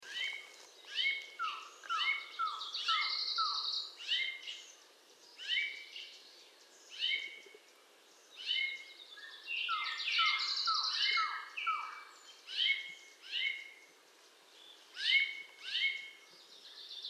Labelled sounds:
White-throated Thrush (Turdus assimilis)
- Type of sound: call
- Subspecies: lygrus
- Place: Reserva de la Chara Pinta (Tufted Jay Preserve), Sinaloa, Mexico
- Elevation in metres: 2100
- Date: 2019-04-21 06:36